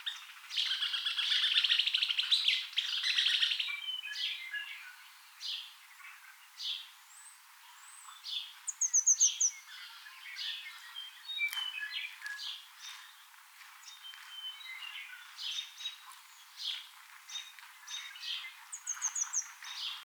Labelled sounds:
American Yellow Warbler (Setophaga aestiva)
- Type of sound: song